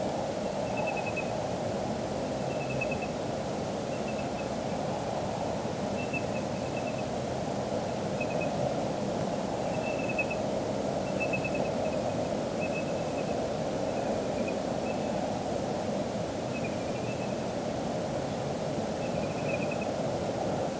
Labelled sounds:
Eurasian Whimbrel (Numenius phaeopus)
- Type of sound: nocturnal flight call